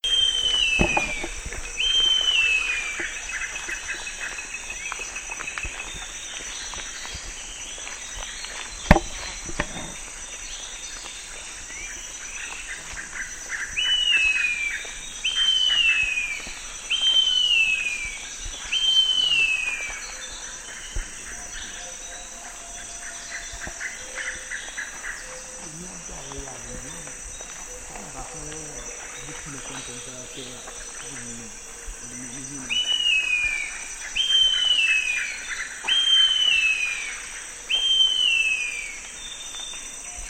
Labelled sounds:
Long-tailed Hawk (Urotriorchis macrourus)
- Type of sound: call
- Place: Ankasa Game Reserve, Ghana
- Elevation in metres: 80
- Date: 2013-09-13 08:10